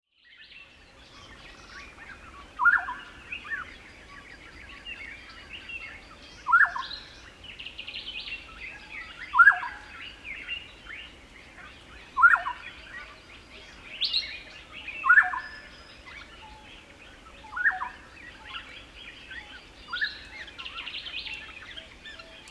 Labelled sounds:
Black-headed Oriole (Oriolus larvatus)
- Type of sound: song
- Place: Makhado Local Municipality (near Louis Trichardt), Vhembe District Municipality, Limpopo, South Africa
- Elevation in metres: 1100
- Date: 2023-09-03 08:00